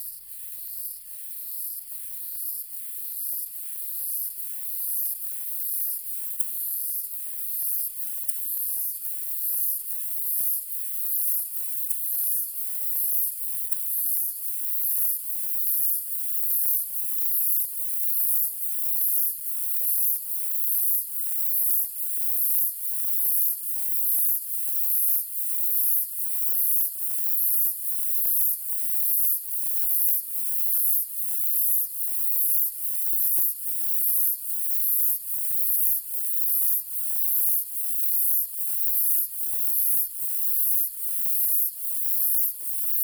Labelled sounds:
Stripe-winged Grasshopper (Stenobothrus lineatus)
- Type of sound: courtship song